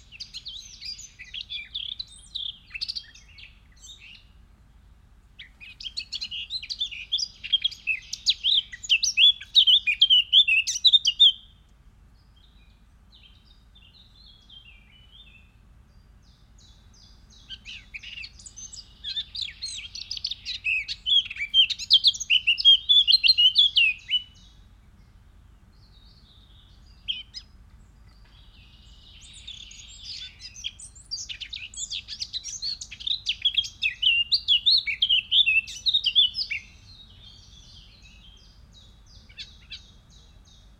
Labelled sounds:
Eurasian Blackcap (Sylvia atricapilla)
- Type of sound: song